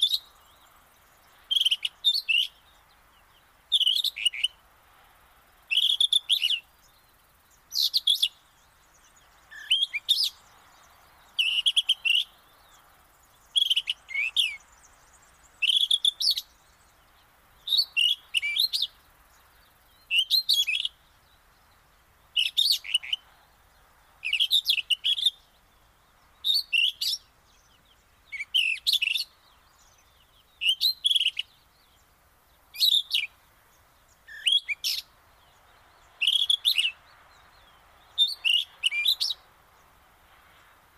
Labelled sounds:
Rufous-tailed Scrub Robin (Cercotrichas galactotes)
- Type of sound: song